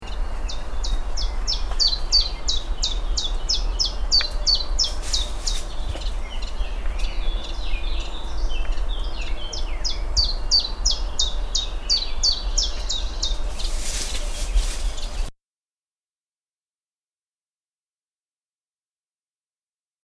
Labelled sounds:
Common Chiffchaff (Phylloscopus collybita)
- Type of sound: song
- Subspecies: collybita
- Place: le pibeste Agos Vidalos, France
- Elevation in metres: 400
- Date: 2010-05-28